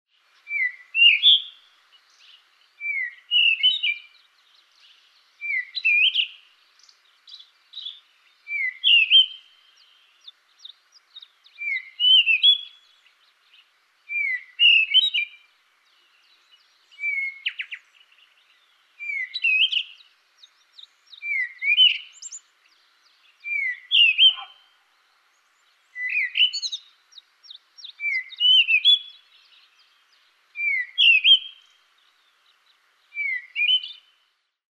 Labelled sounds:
Cape Robin-Chat (Cossypha caffra)
- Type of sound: song
- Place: Kransvleipoort, Clanwilliam, Western Cape, South Africa
- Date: 2017-09-23 07:00